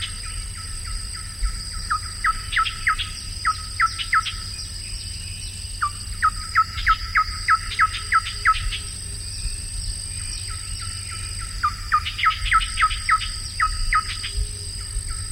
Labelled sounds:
Bold-striped Tit-Babbler (Mixornis bornensis)
- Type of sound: song